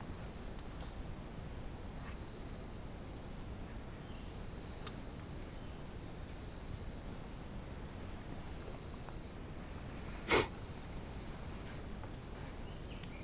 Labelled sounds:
Western Parotia (Parotia sefilata)
- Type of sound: call